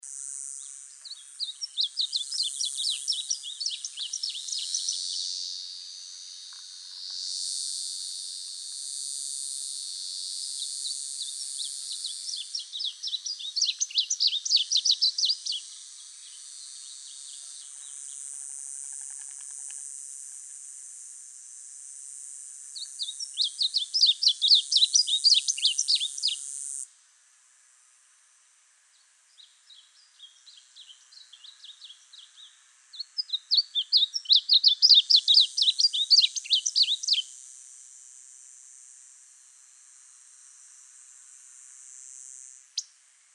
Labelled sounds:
Varied Bunting (Passerina versicolor)
- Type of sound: call, song
- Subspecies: dickeyae
- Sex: male
- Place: Cañón Cieneguilla, Alamos, Sonora, MX, Mexico
- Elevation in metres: 400
- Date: 2018-07-22 08:56
- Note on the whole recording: adult male; another one singing in the background; a few calls, e.g., after 0:42